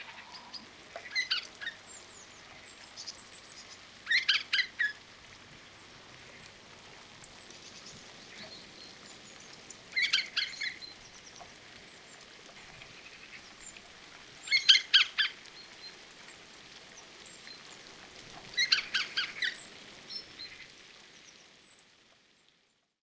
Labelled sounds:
European Green Woodpecker (Picus viridis)